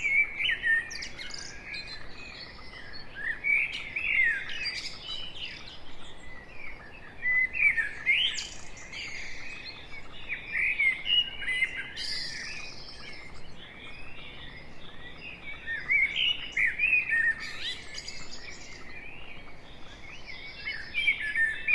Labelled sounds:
Common Blackbird (Turdus merula)
- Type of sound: song